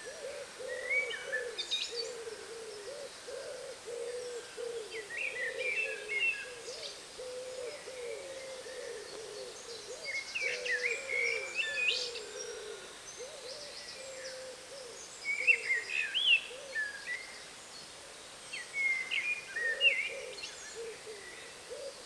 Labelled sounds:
Common Blackbird (Turdus merula)
- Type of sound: song